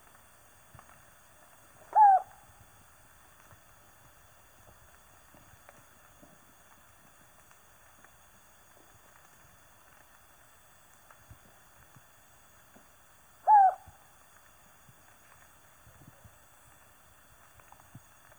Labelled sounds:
Collared Scops Owl (Otus lettia)